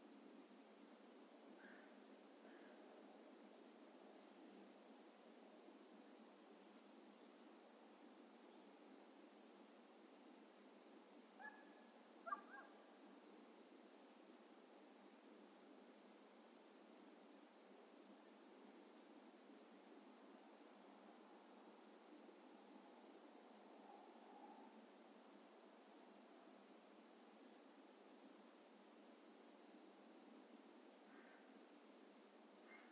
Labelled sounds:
Common Blackbird (Turdus merula)
- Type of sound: call